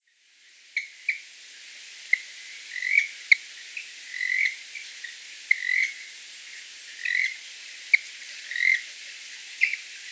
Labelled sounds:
Cliff Chirping Frog (Eleutherodactylus marnockii)
- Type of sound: advertisement call
- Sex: male
- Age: adult
- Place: Pipe Creek, Bandera County, Texas, United States
- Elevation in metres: 550
- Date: 2015-06-03 21:30
- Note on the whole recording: This as a group of at least 5 Cliff Chirpers in a wooded canyon above a spring